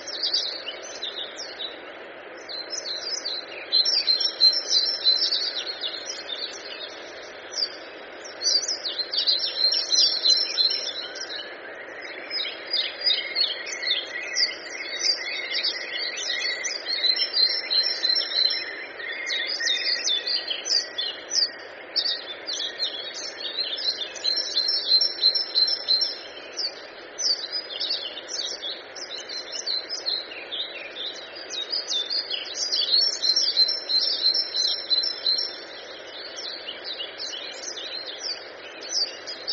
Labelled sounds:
European Pied Flycatcher (Ficedula hypoleuca)
- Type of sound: song